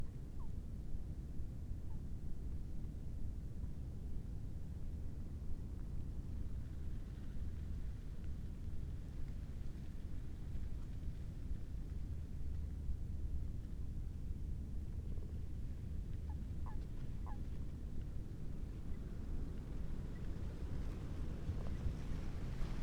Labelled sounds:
Common Frog (Rana temporaria)
- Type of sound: advertisement call
- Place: Ryedale District (near Helperthorpe), North Yorkshire, England, United Kingdom
- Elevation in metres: 80
- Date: 2024-03-14 04:34